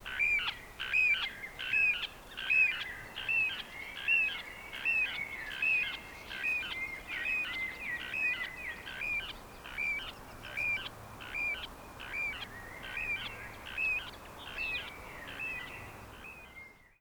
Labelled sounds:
Little Ringed Plover (Charadrius dubius)
- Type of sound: flight call
- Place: Lisle-sur-Tarn, Tarn, Occitanie, France
- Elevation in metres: 130
- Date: 2017-03-29 17:25